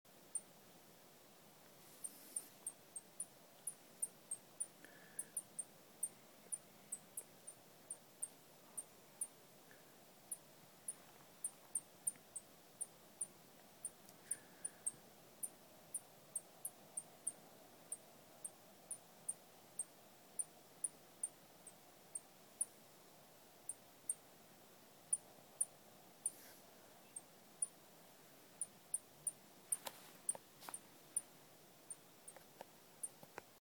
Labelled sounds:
LeConte's Sparrow (Ammospiza leconteii)
- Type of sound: call
- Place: Revelstoke, Columbia-Shuswap, British Columbia, Canada
- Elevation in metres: 440
- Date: 2016-05-31 07:00